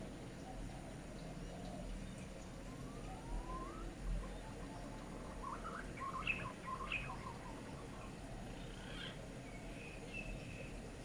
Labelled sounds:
Pink-necked Green Pigeon (Treron vernans)
- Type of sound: song
- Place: Stapok area of Batu Kawa, Bahagian Kuching, Sarawak, Malaysia
- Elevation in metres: 10
- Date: 2021-03-29 07:05